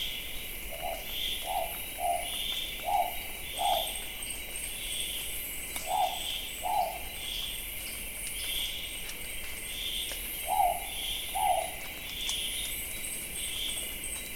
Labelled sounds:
Papuan Boobook (Ninox theomacha)
- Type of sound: song